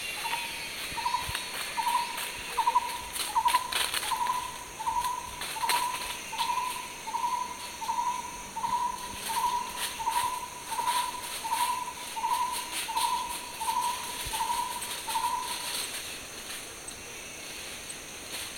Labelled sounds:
Green-eared Barbet (Psilopogon faiostrictus)
- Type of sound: song
- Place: Unmarked Fire Trail, Sakaerat Environmental Research Station, Thailand
- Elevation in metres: 450
- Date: 2014-03-10 16:45
- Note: One in treetops, along road through dry, semi-evergreen forest above park HQ at 450m